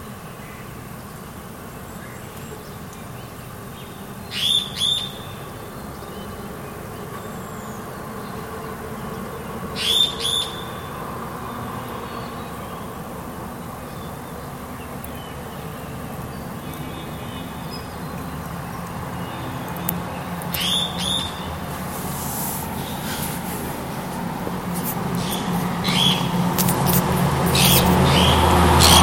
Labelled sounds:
Slaty-headed Parakeet (Psittacula himalayana)
- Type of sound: song